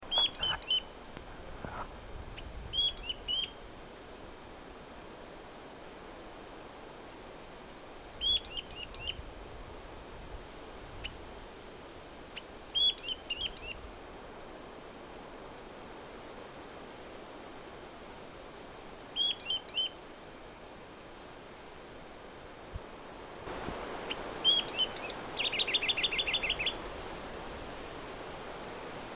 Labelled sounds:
White-browed Nuthatch (Sitta victoriae)
- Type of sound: call
- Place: Mount Victoria, Myanmar
- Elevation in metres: 2900
- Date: 2011-01-15 07:00